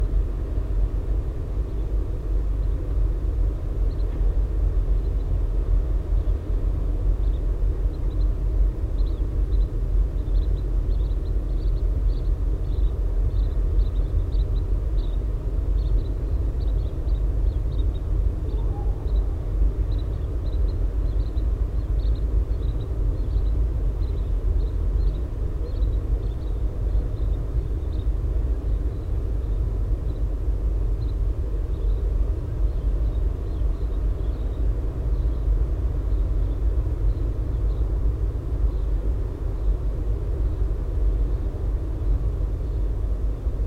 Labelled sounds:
Curlew Sandpiper (Calidris ferruginea)
- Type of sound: nocturnal flight call
- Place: Devesa de L'Albufera, Valencia, Spain
- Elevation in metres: 0
- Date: 2022-08-11 01:30